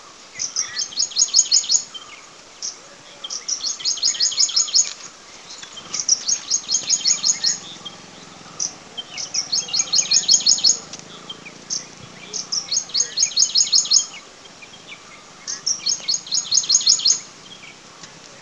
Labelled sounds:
Grey-breasted Prinia (Prinia hodgsonii)
- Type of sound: call
- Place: Kakkadampoyil, Malappuram, Kerala, India
- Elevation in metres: 650
- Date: 2017-03-19 09:00